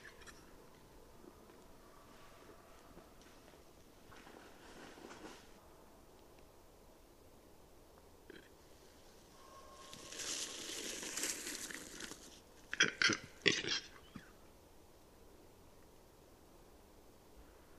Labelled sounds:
Western Capercaillie (Tetrao urogallus)
- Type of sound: Display